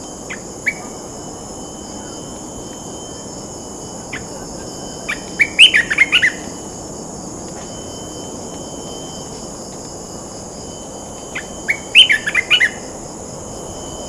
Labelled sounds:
Olive-winged Bulbul (Pycnonotus plumosus)
- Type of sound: song
- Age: adult
- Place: Wallace Discovery Centre, Dairy Farm Nature Park, Singapore
- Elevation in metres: 60
- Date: 2021-04-11 09:40